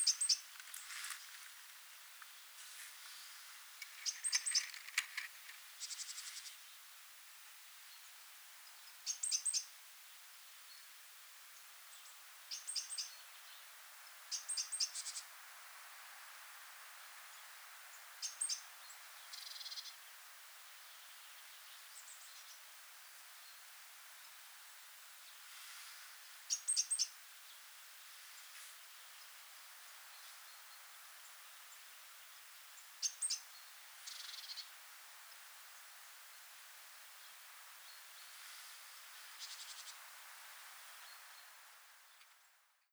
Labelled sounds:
Great Tit (Parus major)
- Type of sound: call